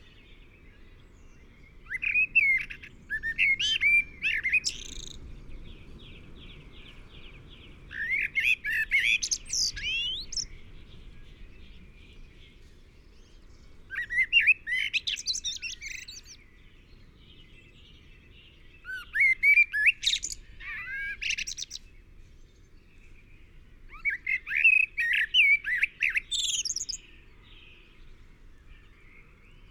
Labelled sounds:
Common Blackbird (Turdus merula)
- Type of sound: song